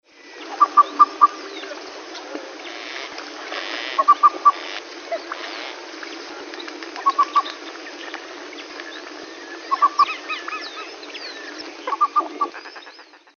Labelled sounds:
Bare-faced Ibis (Phimosus infuscatus)
- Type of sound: call
- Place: Saladillo, Buenos Aires, Argentina